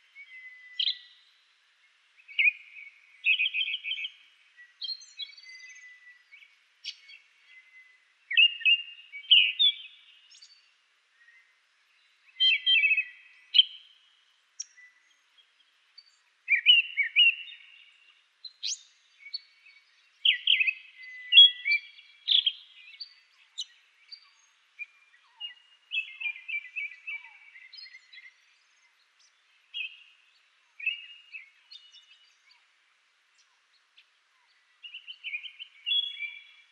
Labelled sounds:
Black Thrush (Turdus infuscatus)
- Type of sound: song